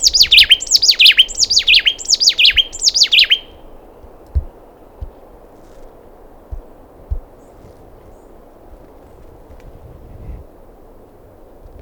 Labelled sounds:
Cabanis's Wren (Cantorchilus modestus)
- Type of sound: song
- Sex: female, male
- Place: Cayo; Mountain Pine Ridge Forest Reserve, Cooma Cairn Road, Belize
- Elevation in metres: 535
- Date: 2016-05-11 10:30
- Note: Partial duet (started recording late). Approximately 5 feet away. Sparse, open pine forest with dense understory. Same pair as XC319019, XC319020, XC319021, XC319025, XC319026. Field Number: BZ2016 JRS 052